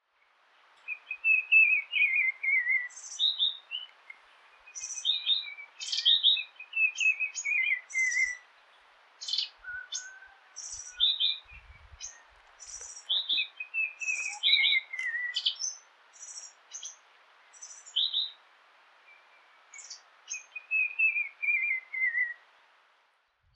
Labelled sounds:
Spectacled Barwing (Actinodura ramsayi)
- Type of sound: call
- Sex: male
- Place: Phou Sam Soum (NE slope), Xiangkhouang, Laos
- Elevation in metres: 1900
- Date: 2021-01-20 08:20
- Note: Not seen vocalising but at least one bird present nearby in banana palm growth. Ssp. unknown in this location: "The race that occurs in northern and central Laos, and the eastern part of northernmost Thailand, is unknown, being like A. r. yunnanensis but grayer above, with buffy rufous restricted to the forehead" (as per BoW)